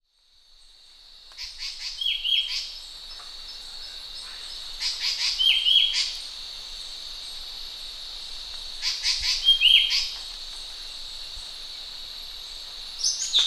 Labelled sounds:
Balicassiao (Dicrurus balicassius)
- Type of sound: song
- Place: PICOP, Philippines
- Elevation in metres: 150